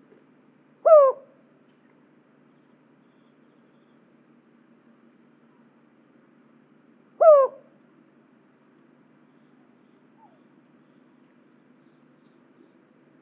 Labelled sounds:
Collared Scops Owl (Otus lettia)
- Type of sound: song